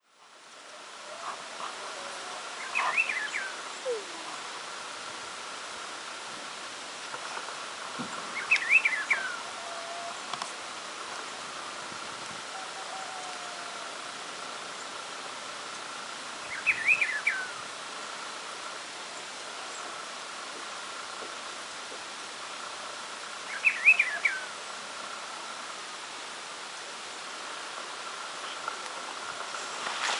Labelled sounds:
Rufous-browed Peppershrike (Cyclarhis gujanensis)
- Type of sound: song
- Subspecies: flaviventris
- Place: Tlaixo, Zongolica, Veracruz, Mexico
- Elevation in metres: 1500
- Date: 2019-02-02 10:30